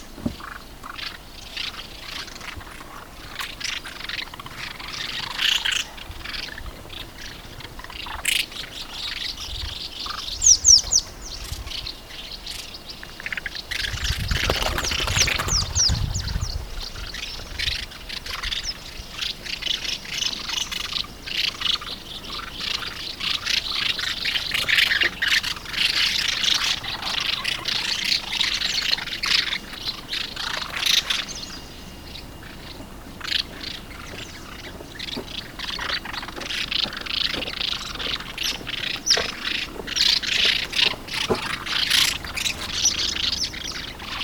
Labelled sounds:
Siberian House Martin (Delichon lagopodum)
- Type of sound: flight call